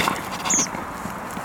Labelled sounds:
Tree Pipit (Anthus trivialis)
- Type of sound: flight call
- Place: Midleton, Cork, County Cork, Ireland
- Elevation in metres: 10
- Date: 2017-11-15 10:00
- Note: Single flight call captured as the bird flew directly overhead